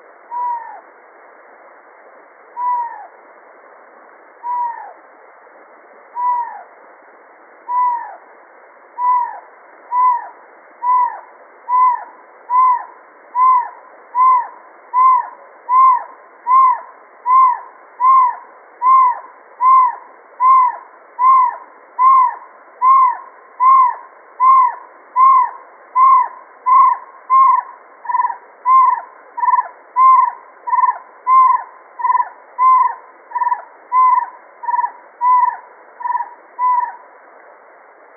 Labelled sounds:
African Barred Owlet (Glaucidium capense)
- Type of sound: call
- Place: Msosa Campsite, Msosa Stream, Tanzania
- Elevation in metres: 1100
- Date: 2010-08-22 21:34
- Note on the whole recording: Calling from a Ficus sycamorus tree along the Msosa Stream on the edge of Udzungwa National Park